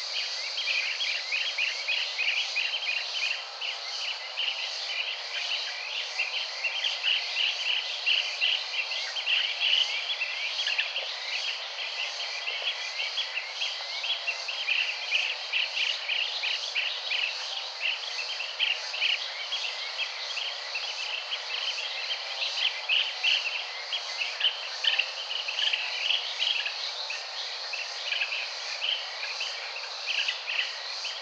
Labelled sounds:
Rainbow Bee-eater (Merops ornatus)